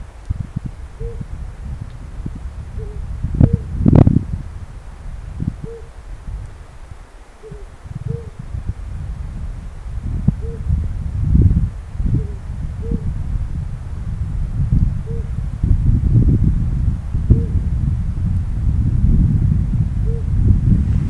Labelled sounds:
Flammulated Owl (Psiloscops flammeolus)
- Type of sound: call